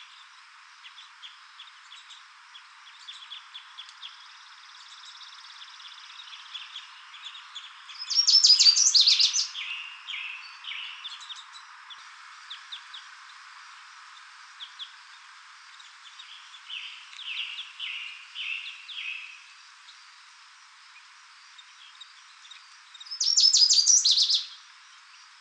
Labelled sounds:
Lazuli Bunting (Passerina amoena)
- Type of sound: song